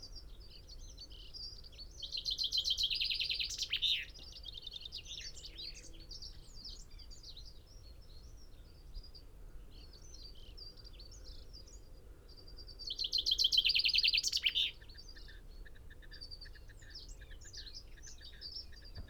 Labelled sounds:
Common Chaffinch (Fringilla coelebs)